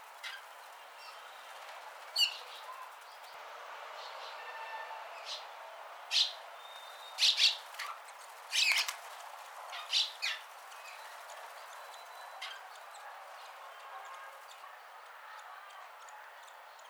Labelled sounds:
Chestnut-collared Swallow (Petrochelidon rufocollaris)